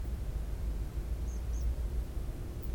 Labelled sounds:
Tree Pipit (Anthus trivialis)
- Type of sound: flight call
- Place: Abcoude, De Ronde Venen, Utrecht, Netherlands
- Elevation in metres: 0
- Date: 2019-08-27 03:30
- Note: Boompieper